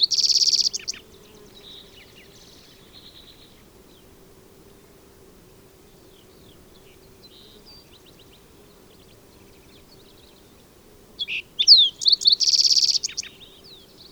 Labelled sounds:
Green-tailed Towhee (Pipilo chlorurus)
- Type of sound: song